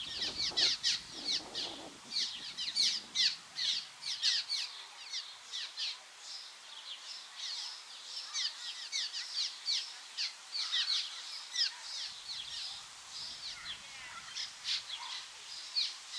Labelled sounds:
American Cliff Swallow (Petrochelidon pyrrhonota)